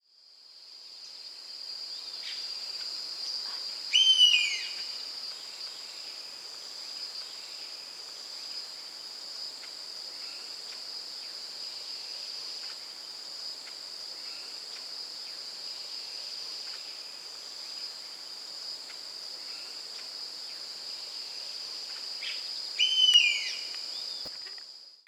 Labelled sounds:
Grey-lined Hawk (Buteo nitidus)
- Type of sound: song
- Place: Vereda Bello Horizonte, Camino hacia la Finca Matecaña, Tamara, Casanare, Colombia
- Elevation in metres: 550
- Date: 2015-03-20 11:30